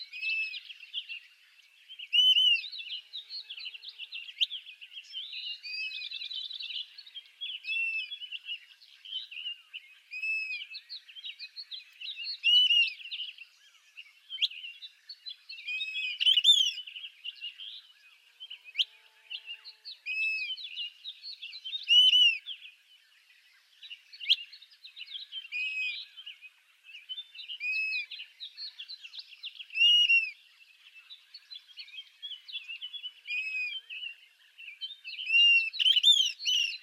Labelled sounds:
Dusky-capped Flycatcher (Myiarchus tuberculifer)
- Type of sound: dawn song